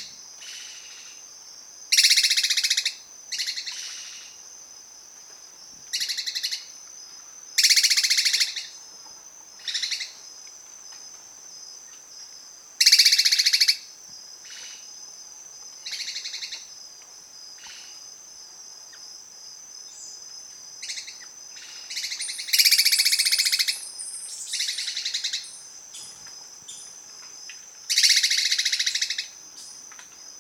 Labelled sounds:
Zeledon's Antbird (Percnostola zeledoni)
- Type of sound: call